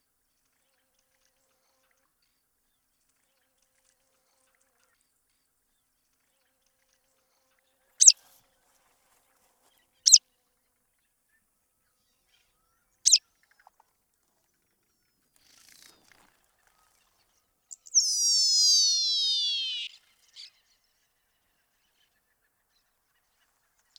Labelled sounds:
Yellowish Pipit (Anthus lutescens)